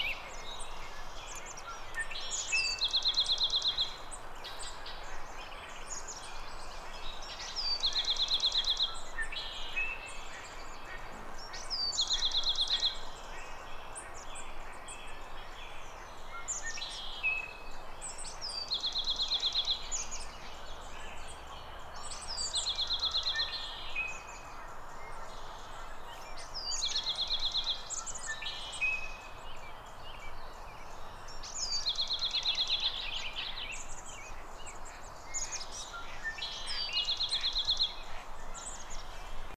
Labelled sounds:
Bewick's Wren (Thryomanes bewickii)